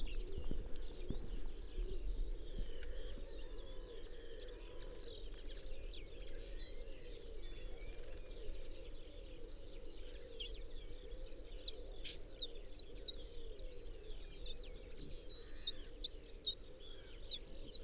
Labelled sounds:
Common Chiffchaff (Phylloscopus collybita)
- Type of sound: call, song
- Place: Ryedale District (near Helperthorpe), North Yorkshire, England, United Kingdom
- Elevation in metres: 80
- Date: 2011-07-03 04:47